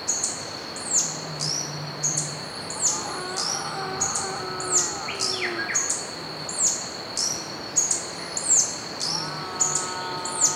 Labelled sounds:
Lazuline Sabrewing (Campylopterus falcatus)
- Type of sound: song